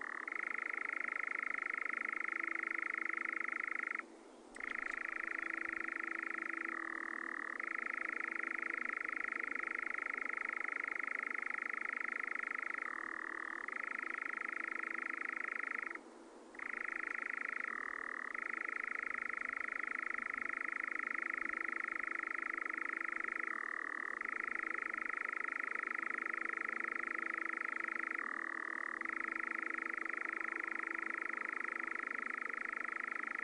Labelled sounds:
European Nightjar (Caprimulgus europaeus)
- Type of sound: song